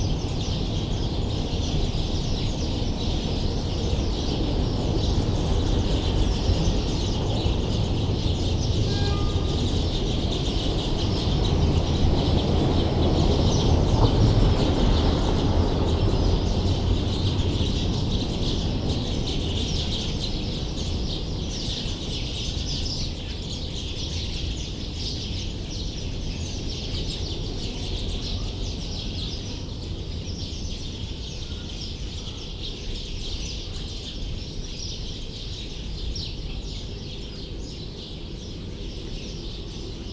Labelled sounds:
House Sparrow (Passer domesticus)
- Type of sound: song